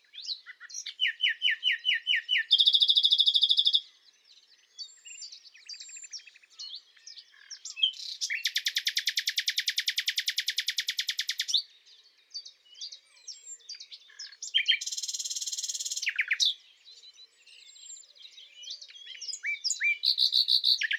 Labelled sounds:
Common Nightingale (Luscinia megarhynchos)
- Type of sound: song